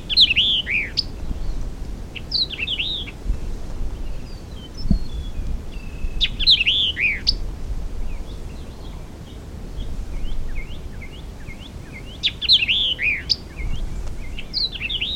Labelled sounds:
White-eyed Vireo (Vireo griseus)
- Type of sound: song